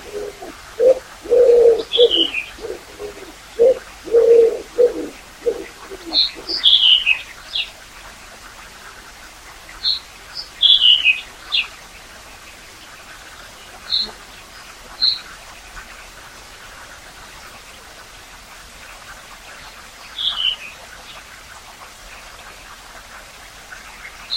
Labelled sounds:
Common Wood Pigeon (Columba palumbus)
- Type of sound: song